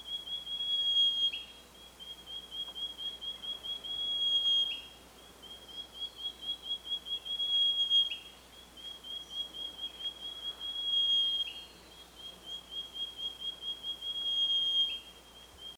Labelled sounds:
Fernwren (Oreoscopus gutturalis)
- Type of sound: song